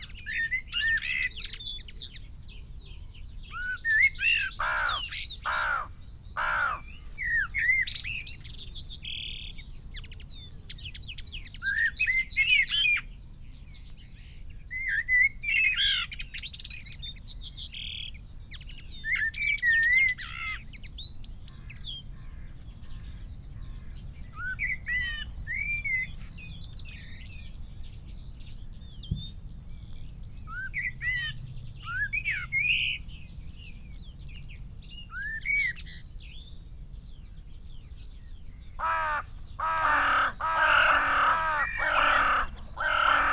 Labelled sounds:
Carrion Crow (Corvus corone)
- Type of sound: call, flight call
- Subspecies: corone
- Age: adult
- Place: Ryedale District (near West Lutton), North Yorkshire, Englan, United Kingdom
- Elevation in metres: 90
- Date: 2023-04-01
- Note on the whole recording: Crow call ... unattended time edited extended recording ... background noise